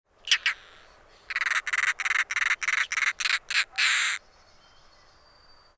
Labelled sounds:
European Roller (Coracias garrulus)
- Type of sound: alarm call
- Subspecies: garrulus
- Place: Poland
- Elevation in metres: 100
- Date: 2014-07-20 5:00